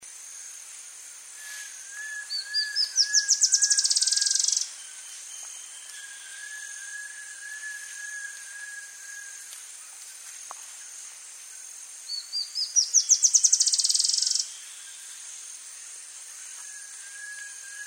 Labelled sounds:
Ash-winged Antwren (Euchrepomis spodioptila)
- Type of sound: song
- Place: ZF3, Km 41, Manaus, Brazil
- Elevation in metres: 130
- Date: 2015-09-10 17:00
- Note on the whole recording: Response to playback from a male 25m up in trees along road. Bret Whitney was playing back Bucco tamatia in background